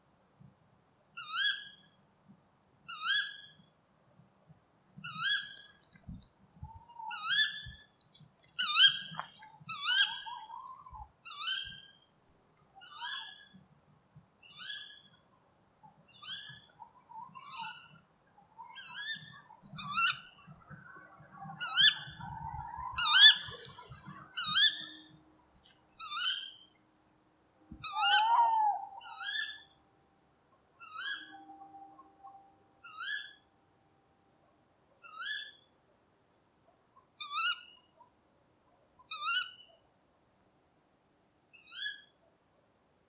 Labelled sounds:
Tawny Owl (Strix aluco)
- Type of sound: alarm call, call, duet, song
- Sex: female, male
- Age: adult
- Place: Gmina Nawojowa (near Nawojowa), nowosądecki, Małopolskie, Poland
- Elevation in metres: 400
- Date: 2022-03-21 21:30